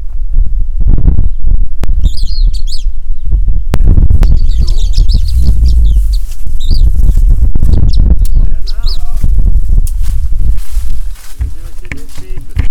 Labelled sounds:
Southern Scrub Flycatcher (Sublegatus modestus)